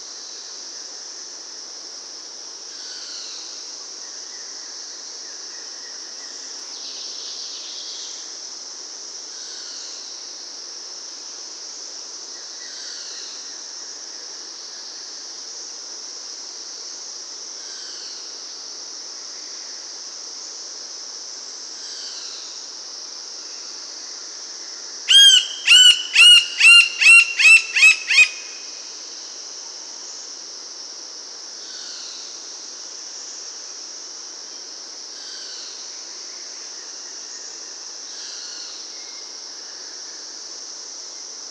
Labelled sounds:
Bay Woodpecker (Blythipicus pyrrhotis)
- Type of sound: call, tapping, wing whir in flight
- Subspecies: pyrrhotis
- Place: Yongkala side-valley, Bhutan
- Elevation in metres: 1500
- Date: 2019-11-13 07:02